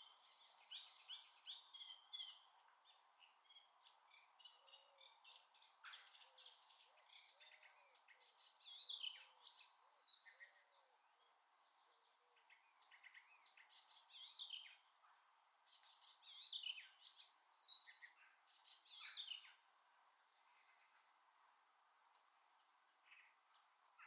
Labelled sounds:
Icterine Warbler (Hippolais icterina)
- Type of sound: song